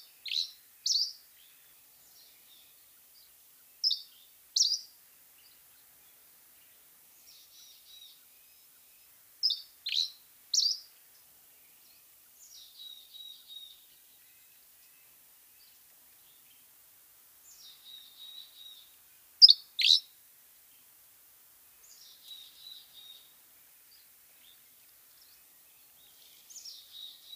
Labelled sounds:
American Dusky Flycatcher (Empidonax oberholseri)
- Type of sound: song